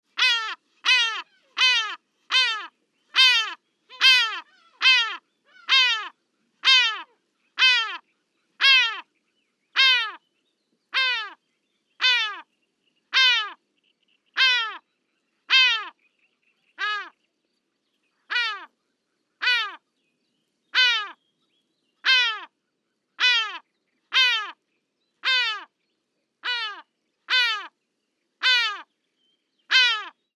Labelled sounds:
Caspian Gull (Larus cachinnans)
- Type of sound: alarm call
- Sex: male
- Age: adult, nestling
- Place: Gmina Urszulin, Powiat włodawski, lubelskie, Poland
- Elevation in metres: 170
- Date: 2020-05-03 18:00